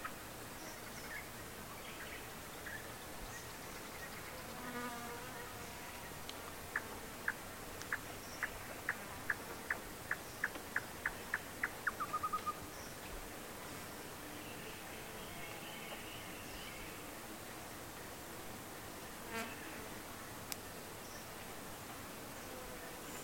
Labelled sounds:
Little Greenbul (Eurillas virens)
- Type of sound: alarm call?